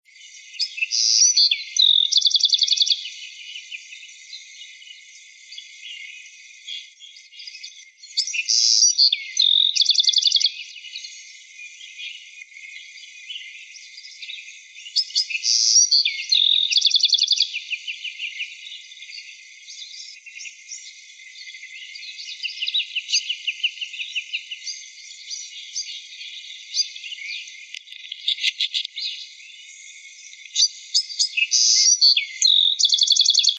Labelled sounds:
Bewick's Wren (Thryomanes bewickii)
- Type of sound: song
- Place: Forth Hood, Texas, United States
- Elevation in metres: 280
- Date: 2010-05-21 10:30